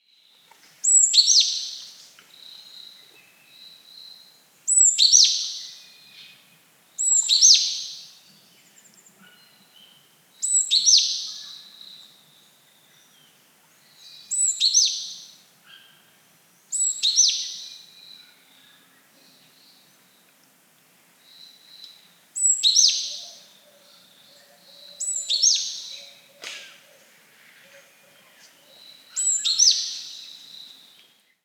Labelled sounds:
Cinereous Tit (Parus cinereus)
- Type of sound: call
- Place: Bardia National Park, Bheri, Mid-Western Region, Nepal
- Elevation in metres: 180
- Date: 2013-03-14 16:00
- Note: 90% sure of ID